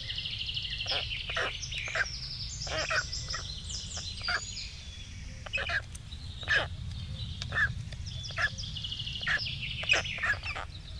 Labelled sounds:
Black Stork (Ciconia nigra)